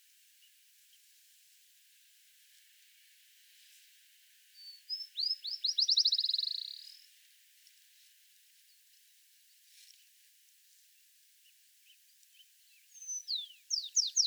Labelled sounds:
Black-chinned Sparrow (Spizella atrogularis)
- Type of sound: song